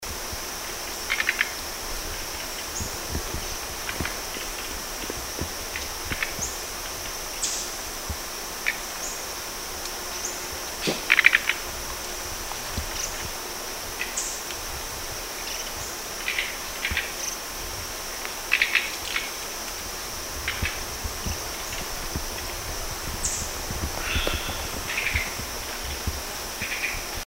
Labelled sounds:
White-browed Bush Robin (Tarsiger indicus)
- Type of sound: call, rattle
- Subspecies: indicus
- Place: Tashigang, Trashigang, Bhutan
- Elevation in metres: 800
- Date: 2012-11-19 10:30